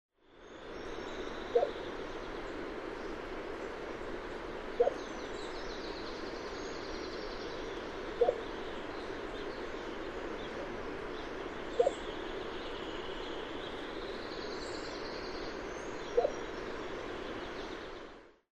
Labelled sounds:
Pitta-like Ground Roller (Atelornis pittoides)
- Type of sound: song
- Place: Ranomafana National Park, Fianarantsoa, Madagascar
- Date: 2012-10-22 06:00